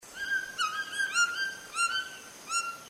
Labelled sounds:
White-throated Toucan (Ramphastos tucanus)
- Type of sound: song
- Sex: female, male
- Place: San Martín, Meta, Colombia
- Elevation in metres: 400
- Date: 2013-09-09 17:30